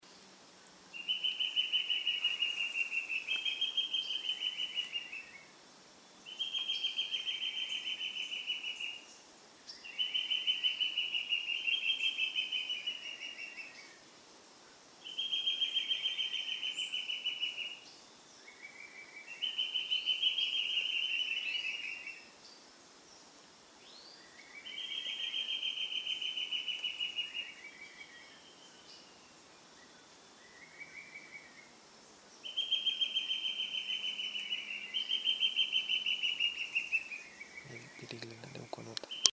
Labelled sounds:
Western Fire-eye (Pyriglena maura)
- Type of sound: song
- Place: Pava Negra Nature Reserve - Florencia, Caquetá., Colombia
- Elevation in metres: 1400
- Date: 2021-11-05 10:00